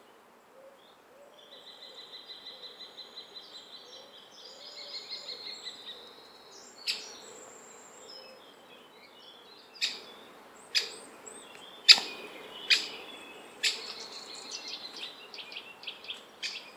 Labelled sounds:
Great Spotted Woodpecker (Dendrocopos major)
- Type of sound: alarm call
- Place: Bobingen / Schwettinger -in Bayern, Germany
- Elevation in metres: 516
- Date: 2020-06-02